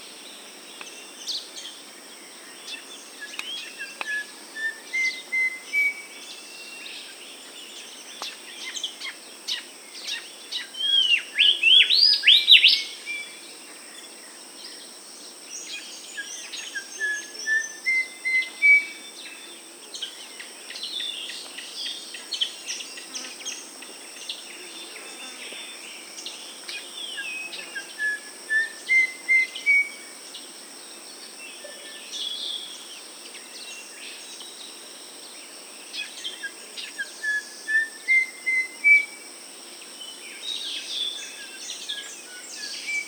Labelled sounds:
Cinnamon-tailed Fantail (Rhipidura fuscorufa)